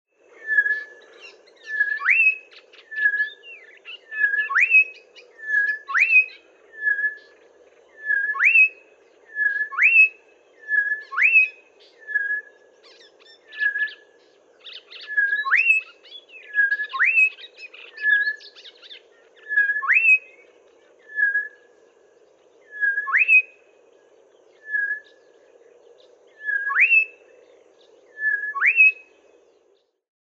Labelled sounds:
Southern Boubou (Laniarius ferrugineus)
- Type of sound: song
- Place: Nylsvley Nature Reserve, Limpopo, South Africa
- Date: 2013-02-03 06:00